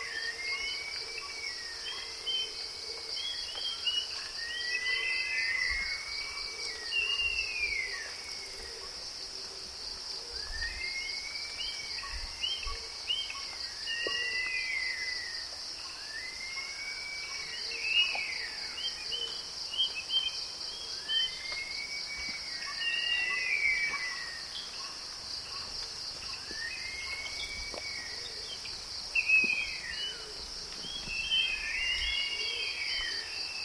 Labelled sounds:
Green-backed Kingfisher (Actenoides monachus)
- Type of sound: song